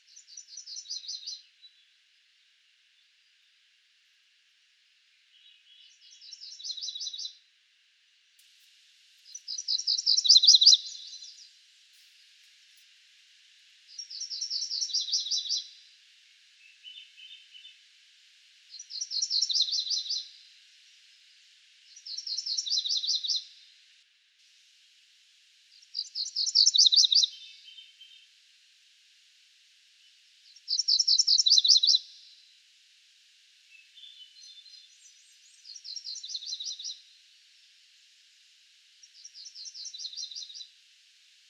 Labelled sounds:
MacGillivray's Warbler (Geothlypis tolmiei)
- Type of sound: song